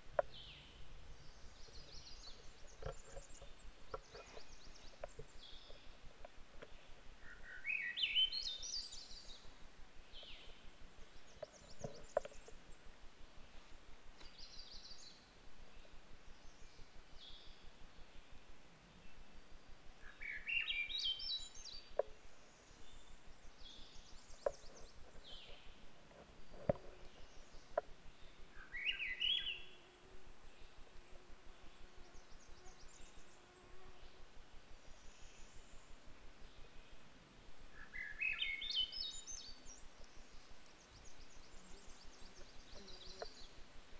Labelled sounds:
Swainson's Thrush (Catharus ustulatus)
- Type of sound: song